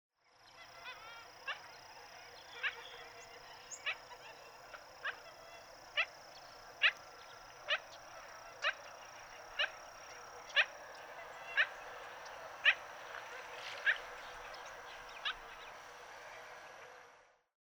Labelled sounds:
Black Skimmer (Rynchops niger)
- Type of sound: flight call
- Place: Viera Wetlands, Florida, United States
- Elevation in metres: 10
- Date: 2013-12-30 08:33